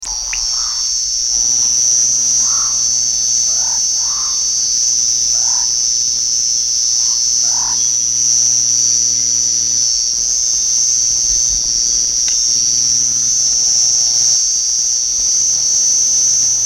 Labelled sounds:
Blackish Nightjar (Nyctipolus nigrescens)
- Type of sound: call, song
- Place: Cristalino Jungle Lodge, MT, Brazil
- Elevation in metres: 240
- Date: 2004-05-02
- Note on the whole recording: Previously published on AVoCet as AV10081. Certainty: 100%. ID determined by: not specifically indicated; recordist normally sees birds recorded and indicates if any question; matches XC cuts. GPS: Google Earth. frog-like notes towards end seem to be alarm calls